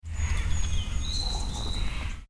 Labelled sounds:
Rose Robin (Petroica rosea)
- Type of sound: call, song
- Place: Royal National Park, New South Wales, Australia
- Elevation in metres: 30
- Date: 2016-02-22 07:00